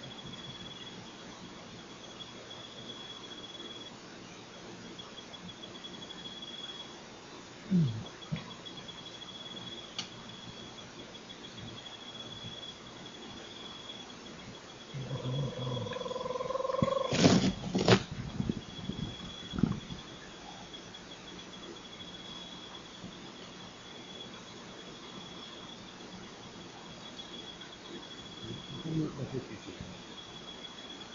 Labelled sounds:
West Peruvian Screech Owl (Megascops roboratus)
- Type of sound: song